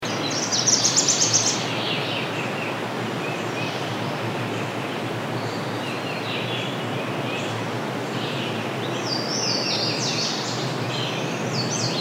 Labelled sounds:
Wilson's Warbler (Cardellina pusilla)
- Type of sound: song
- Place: Overland Park Arboretum & Botanical Gardens, Johnson County, Kansas, United States
- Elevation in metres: 300
- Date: 2017-05-16 09:01
- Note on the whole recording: Bird singing while foraging through open woodland grove near Wolf Creek, about 12m away. Signal amplified several dB, noise below 100Hz filtered